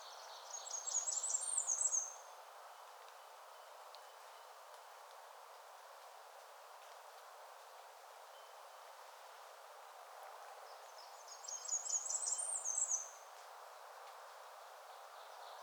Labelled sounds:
Blackburnian Warbler (Setophaga fusca)
- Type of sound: song